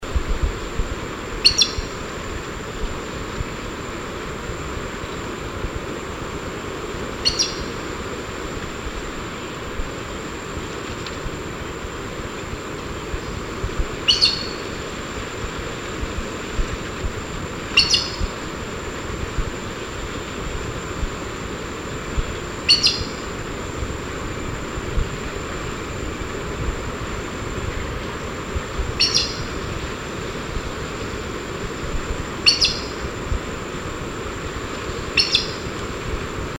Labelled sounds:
Stripe-billed Aracari (Pteroglossus sanguineus)
- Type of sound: call
- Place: Esmeraldas: 18.5 road km NNW Alto Tambo, Ecuador
- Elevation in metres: 450
- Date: 1992-02-15